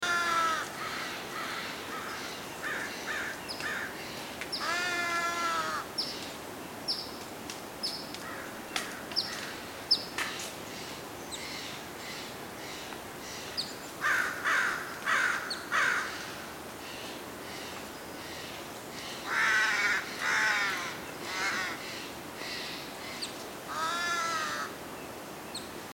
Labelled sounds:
American Crow (Corvus brachyrhynchos)
- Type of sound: call
- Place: McClellan Ranch Preserve, Santa Clara, California, United States
- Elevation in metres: 100
- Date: 2012-09-15 07:41